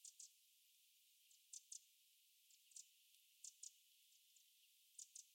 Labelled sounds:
Eurasian Wren (Troglodytes troglodytes)
- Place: Coulgens, Charente, Nouvelle-Aquitaine, France
- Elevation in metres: 110
- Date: 2020-12-15 09:00
- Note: ID ? I have no idea